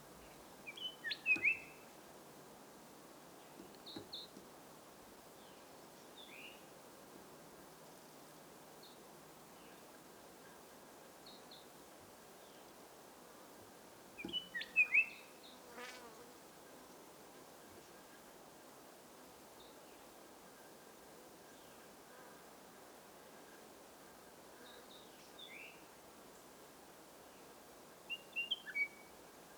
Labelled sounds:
Scott's Oriole (Icterus parisorum)
- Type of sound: song